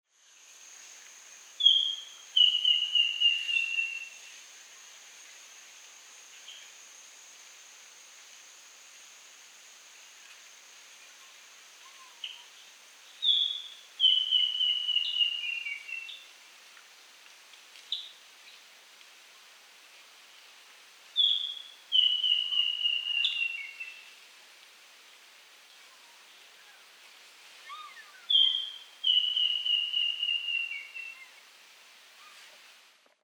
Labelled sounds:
Blue-breasted Kingfisher (Halcyon malimbica)
- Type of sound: song
- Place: Kirimia, Semuliki National Park, Bundibugyo, Western Region, Uganda
- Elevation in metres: 700
- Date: 2015-03-07 13:07
- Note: Same individual featured in XC283880. Habitat: primary evergreen forest, stream, lake